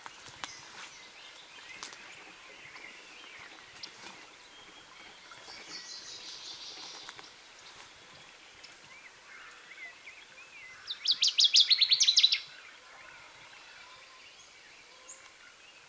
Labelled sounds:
Northern Waterthrush (Parkesia noveboracensis)
- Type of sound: song